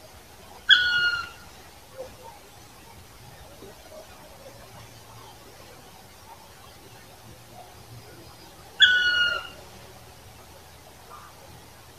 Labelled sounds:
Black Woodpecker (Dryocopus martius)